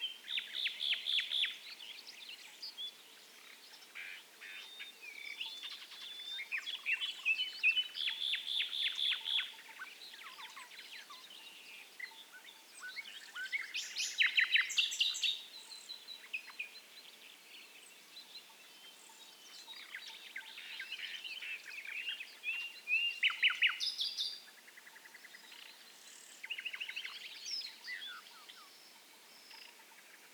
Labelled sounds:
Common Nightingale (Luscinia megarhynchos)
- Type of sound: song